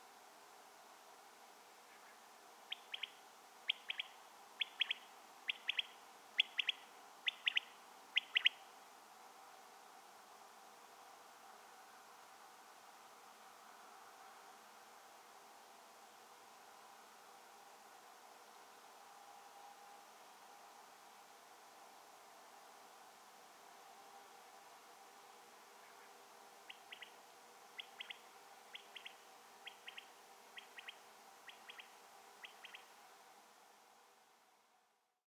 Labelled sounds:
Common Quail (Coturnix coturnix)
- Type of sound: nocturnal flight call